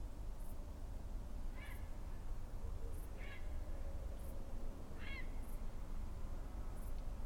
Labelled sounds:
Grey Heron (Ardea cinerea)
- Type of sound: flight call, nocturnal flight call
- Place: bernissart, Belgium
- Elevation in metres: 20
- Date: 2020-08-24 02:00
- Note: Sound Trap EM172 + ZOOM H5. Not Edited recording